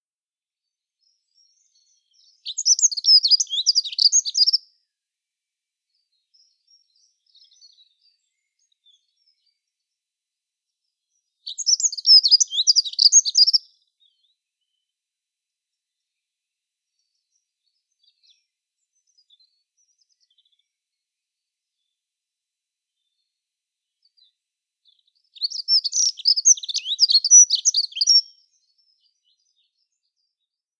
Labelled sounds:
Dunnock (Prunella modularis)
- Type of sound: song
- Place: Essen-Werden, Ruhrgebiet, Nordrhein-Westfalen, Germany
- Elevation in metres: 90
- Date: 2017-02-18 07:10
- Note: Only some centimeters next to the microphone